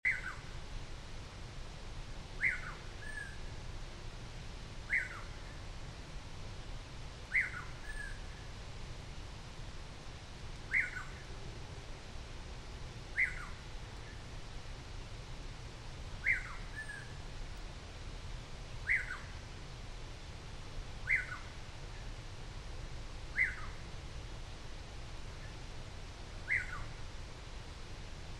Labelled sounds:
Black-streaked Scimitar Babbler (Erythrogenys gravivox)
- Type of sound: song
- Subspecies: cowensae
- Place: Leshan Shi, Sichuan Sheng, China
- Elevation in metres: 500
- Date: 2016-06-11 07:30